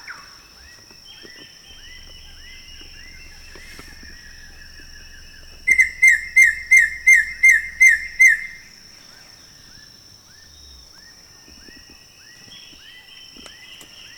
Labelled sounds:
Goeldi's Antbird (Percnostola goeldii)
- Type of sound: song